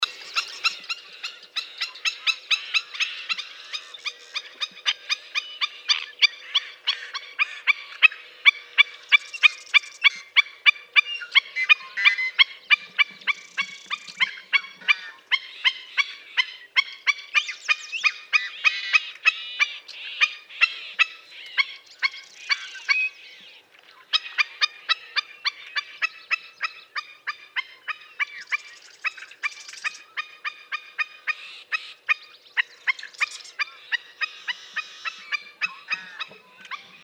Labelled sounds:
Black-necked Stilt (Himantopus mexicanus)
- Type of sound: call
- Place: Bowdoin National Wildlife Refuge, Phillips Co., Montana, United States
- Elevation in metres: 600
- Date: 2014-06-06 06:47
- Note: first in flight, then on the ground